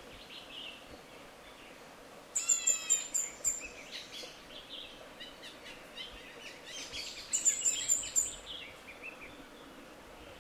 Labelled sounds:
Speckled Piculet (Picumnus innominatus)
- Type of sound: call